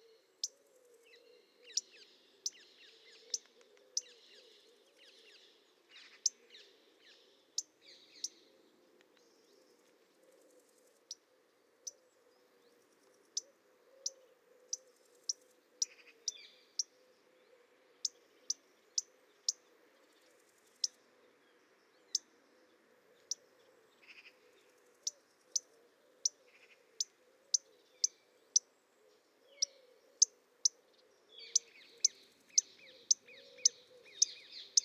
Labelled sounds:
Common Grasshopper Warbler (Locustella naevia)